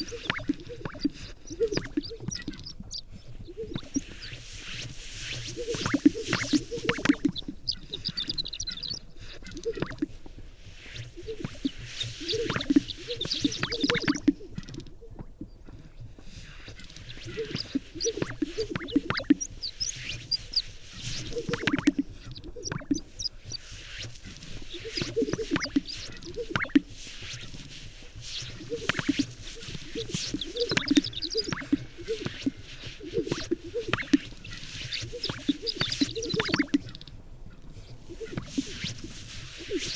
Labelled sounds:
Sage Grouse (Centrocercus urophasianus)
- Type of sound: lekking